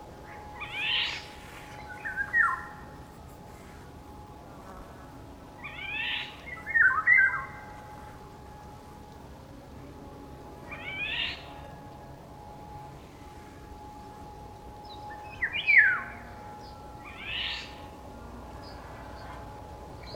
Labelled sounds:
Eurasian Golden Oriole (Oriolus oriolus)